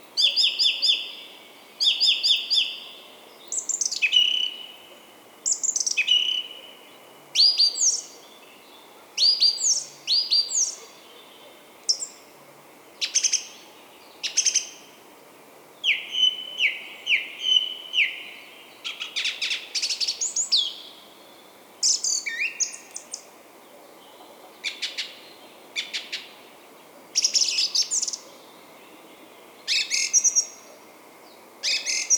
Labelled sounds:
Song Thrush (Turdus philomelos)
- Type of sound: song